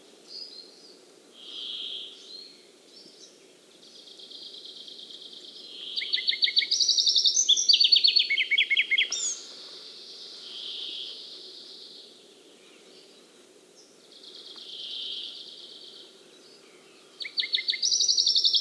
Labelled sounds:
Taiga Flycatcher (Ficedula albicilla)
- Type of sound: song